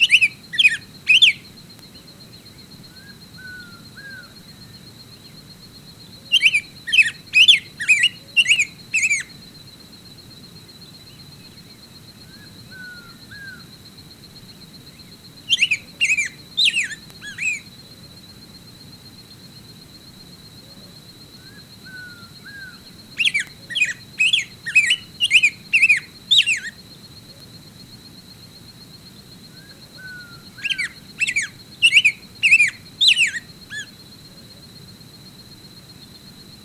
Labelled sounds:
Golden Grosbeak (Pheucticus chrysogaster)
- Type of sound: song